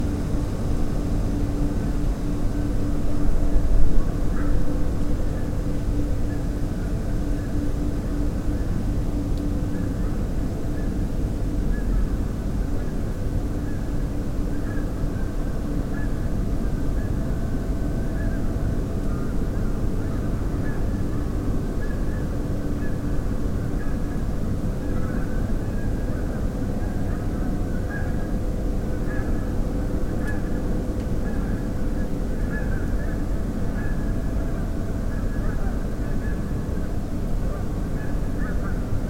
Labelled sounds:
Canada Goose (Branta canadensis)
- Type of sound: nocturnal flight call
- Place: Moeskroen, Henegouwen, Waals Gewest, Belgium
- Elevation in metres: 40
- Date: 2021-09-30 03:30